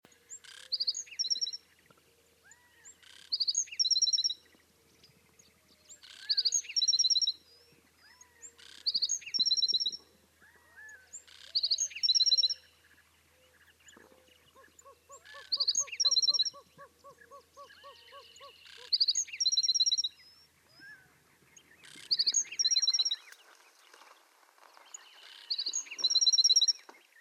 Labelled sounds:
Black-throated Sparrow (Amphispiza bilineata)
- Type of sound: song
- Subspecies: deserticola
- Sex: male
- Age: adult
- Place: Leslie Canyon National Wildlife Refuge, Cochise County, Arizona, United States
- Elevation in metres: 1400
- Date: 2020-05-21 05:13
- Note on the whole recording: song around dawn, but not really a "dawn song"?